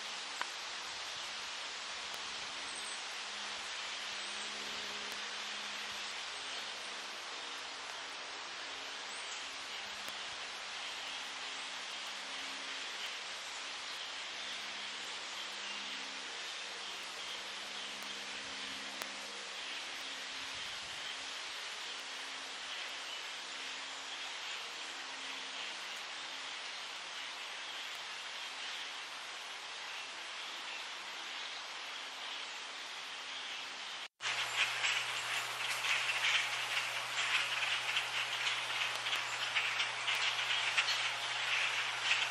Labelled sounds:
Common Grackle (Quiscalus quiscula)